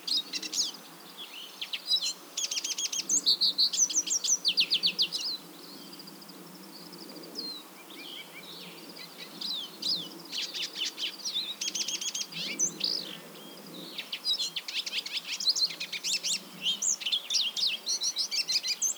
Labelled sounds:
Lesser Goldfinch (Spinus psaltria)
- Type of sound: song